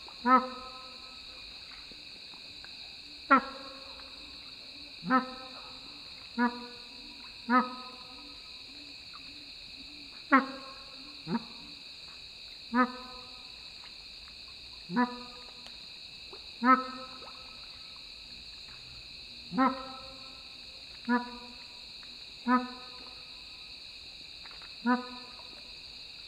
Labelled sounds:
Magpie Goose (Anseranas semipalmata)
- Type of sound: call